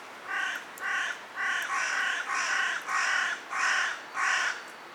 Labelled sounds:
Carrion Crow (Corvus corone)
- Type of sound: alarm call
- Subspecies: corone
- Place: Jardin des Plantes, Paris, Île-de-France, France
- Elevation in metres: 40
- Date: 2019-06-19 18:30
- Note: Two lookouts alarming at the approach of passers-by whilst the roost is foraging on the ground in a public park. Background noise: the clickety sounds come from the ringed crows amongst the roost Distance: <10m Equipment: Tascam DR-100mkIII + Sennheiser ME66/K6 + Rycote Super Softie Edits: -6dB high-pass filter at 400Hz